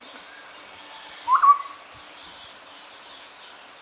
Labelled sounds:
Sunda Scimitar Babbler (Pomatorhinus bornensis)
- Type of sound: call
- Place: Way Titias, Bukit Barisan Selatan NP, Lampung, Sumatra, Indonesia
- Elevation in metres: 1000
- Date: 2009-09-06